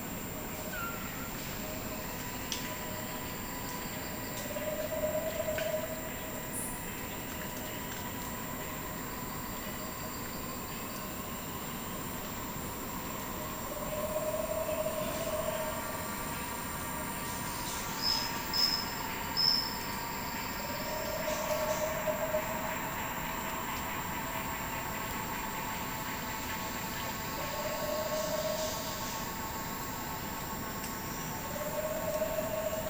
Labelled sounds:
Golden-whiskered Barbet (Psilopogon chrysopogon)
- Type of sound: song